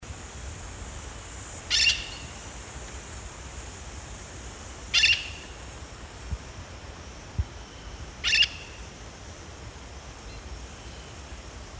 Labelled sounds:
White-eyed Parakeet (Psittacara leucophthalmus)
- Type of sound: flight call
- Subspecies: callogenys
- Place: Zamora-Chinchipe: 5 km N Las Orchideas, Nangaritza Valley, Ecuador
- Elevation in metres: 850
- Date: 2007-04-11 10:00
- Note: Single bird. Clearing in humid forest